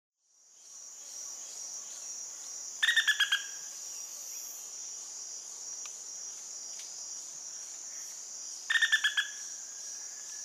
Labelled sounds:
Flammulated Bamboo Tyrant (Hemitriccus flammulatus)
- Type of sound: song
- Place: Senador Guiomard, Acre, Brazil
- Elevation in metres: 180
- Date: 2013-07-15 16:30